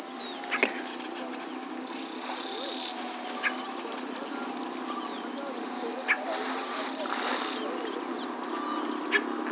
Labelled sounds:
Lesser Swamp Warbler (Acrocephalus gracilirostris)
- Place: Sheema (near Lukondo), Wilaya ya Sheema, Mkoa wa Magharibi, Uganda
- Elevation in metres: 1500
- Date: 2023-05-04 16:30